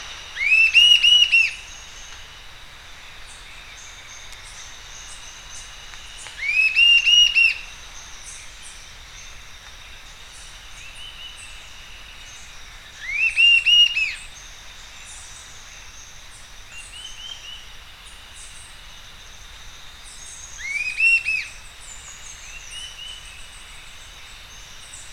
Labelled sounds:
Sibilant Sirystes (Sirystes sibilator)